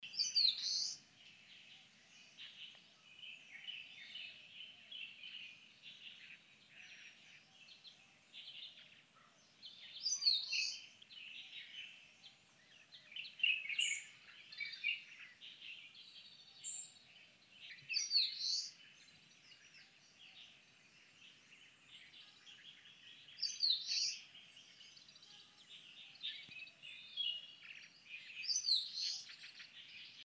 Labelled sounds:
Eastern Crowned Warbler (Phylloscopus coronatus)
- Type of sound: song
- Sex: male
- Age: adult
- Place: Yingzhou Park (North Gate) (near Shanghai), Shang Hai Shi, China
- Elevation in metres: 0
- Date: 2014-04-30 05:46